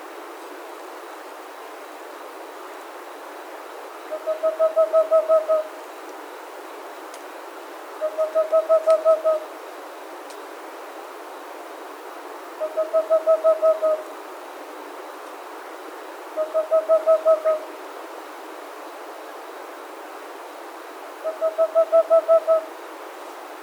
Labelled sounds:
Whiskered Screech Owl (Megascops trichopsis)